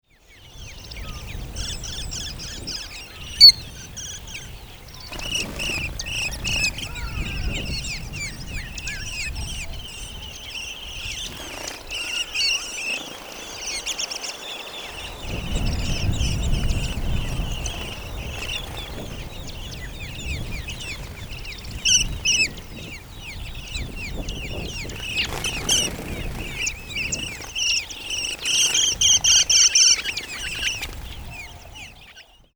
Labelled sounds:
Grey-capped Social Weaver (Pseudonigrita arnaudi)
- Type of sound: call
- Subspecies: australoabyssinicus
- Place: Dida Tuyura, Yabello Wildlife Sanctuary, Ethiopia
- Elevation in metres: 1500
- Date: 2013-06-12 09:00
- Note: Calls between several individuals at small colony